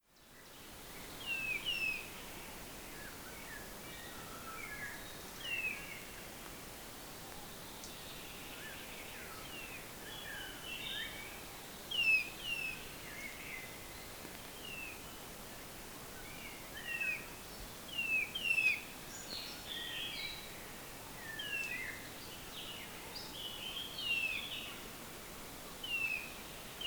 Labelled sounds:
Azores Bullfinch (Pyrrhula murina)
- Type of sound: call
- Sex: female, male
- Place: Azores, Portugal
- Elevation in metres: 650
- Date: 2015-07-04 21:00
- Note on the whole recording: Same birds as XC262751